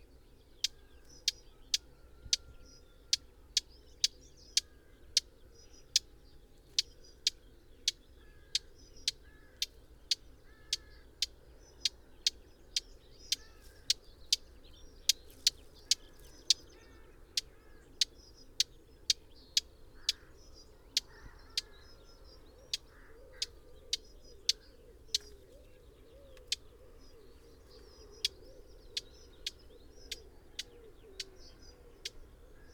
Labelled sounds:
Lesser Whitethroat (Curruca curruca)
- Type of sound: call